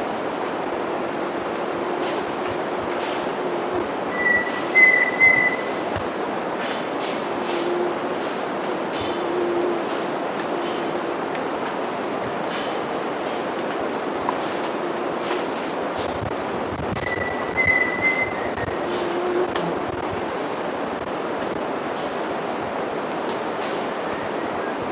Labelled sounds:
White-bellied Antpitta (Grallaria hypoleuca)